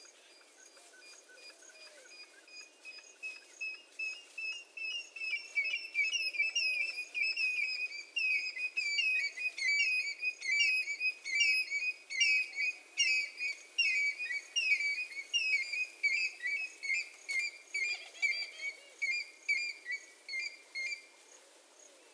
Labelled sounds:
African Grey Hornbill (Lophoceros nasutus)
- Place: Ndiedieng (near Kaolack), Kaolack, Kaolack Region, Senegal
- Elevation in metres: 0
- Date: 2023-02-07 08:30